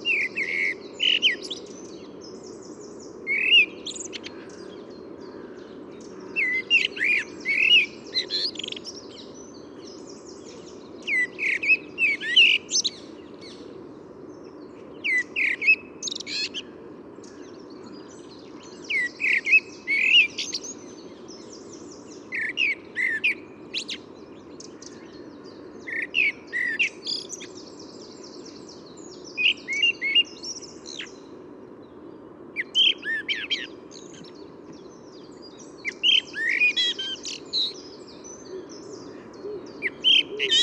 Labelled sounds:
Common Blackbird (Turdus merula)
- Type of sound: song